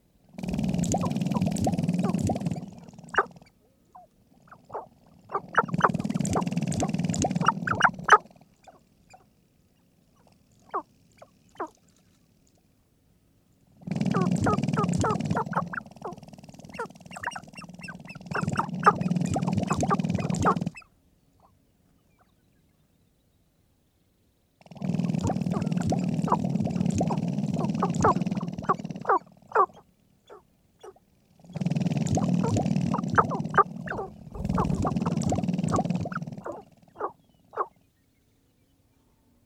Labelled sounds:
Sharp-tailed Grouse (Tympanuchus phasianellus)
- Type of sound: song